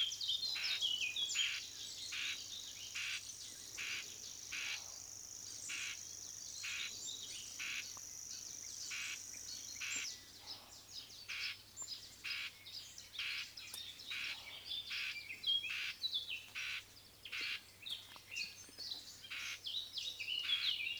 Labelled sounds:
Common Whitethroat (Curruca communis)
- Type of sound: alarm call